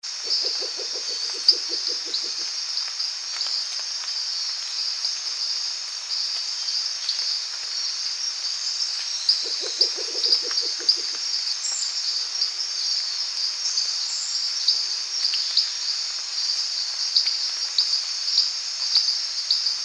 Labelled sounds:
Spectacled Owl (Pulsatrix perspicillata)
- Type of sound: song
- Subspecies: saturata
- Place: Las Esquinas Rainforest Lodge, Puntarenas, Costa Rica
- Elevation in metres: 100
- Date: 2012-07-05
- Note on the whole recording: filtered for water and bug noise